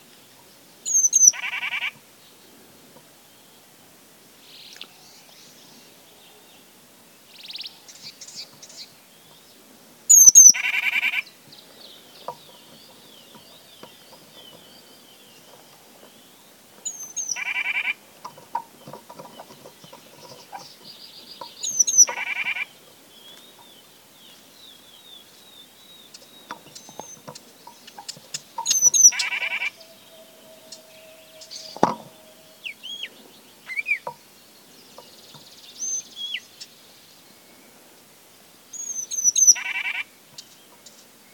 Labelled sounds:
Ashy Tit (Melaniparus cinerascens)
- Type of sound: call
- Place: Prynnsberg, Groblershoop, Northern Cape, South Africa
- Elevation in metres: 1100
- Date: 2018-01-24 08:30